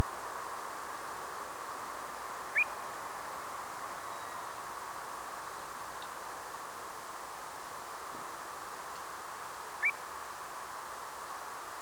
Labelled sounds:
Pied Avocet (Recurvirostra avosetta)
- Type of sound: flight call
- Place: Maarn, Utrechtse Heuvelrug, Utrecht, Netherlands
- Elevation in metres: 10
- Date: 2019-07-06 01:30